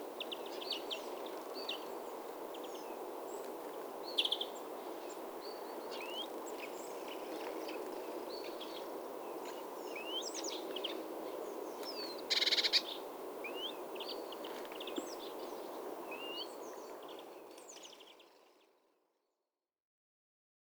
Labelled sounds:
European Greenfinch (Chloris chloris)